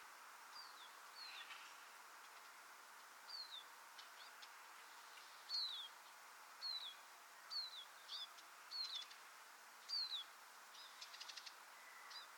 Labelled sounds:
Eurasian Siskin (Spinus spinus)
- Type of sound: flight call
- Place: Coulaines, Sarthe, Pays de la Loire, France
- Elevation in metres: 50
- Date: 2020-11-04 10:00